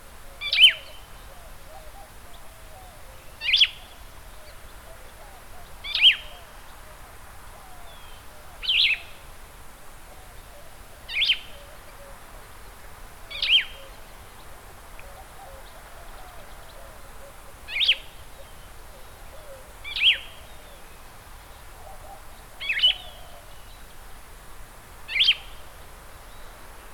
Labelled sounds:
Cassin's Vireo (Vireo cassinii)
- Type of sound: song